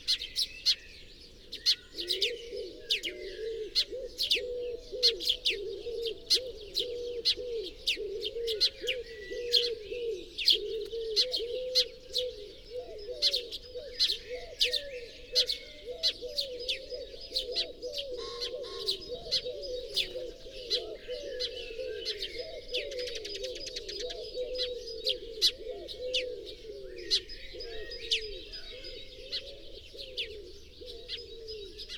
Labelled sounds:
Eurasian Tree Sparrow (Passer montanus)
- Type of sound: call